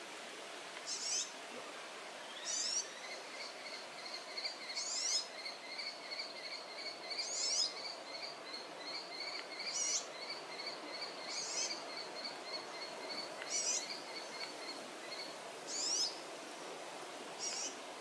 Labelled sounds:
Common Kestrel (Falco tinnunculus)
- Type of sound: begging call
- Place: Czerna, Gmina Żukowice, Powiat głogowski, Dolnośląskie, Poland
- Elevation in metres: 70
- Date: 2023-07-15 12:00